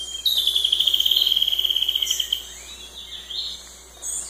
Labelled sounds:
Spix's Woodcreeper (Xiphorhynchus spixii)
- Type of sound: call
- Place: Cristalino Jungle Lodge, MT, Brazil
- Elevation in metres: 260
- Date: 2017-11-03 06:30